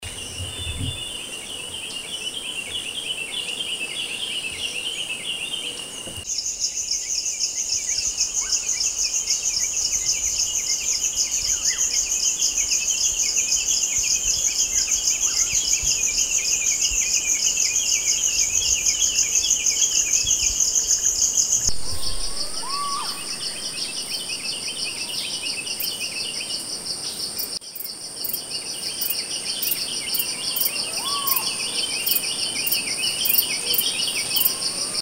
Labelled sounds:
Grey Longbill (Macrosphenus concolor)
- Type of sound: song
- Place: Kakum National Park, Ghana
- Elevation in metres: 100
- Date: 2010-03-02
- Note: Two different birds recorded around the same time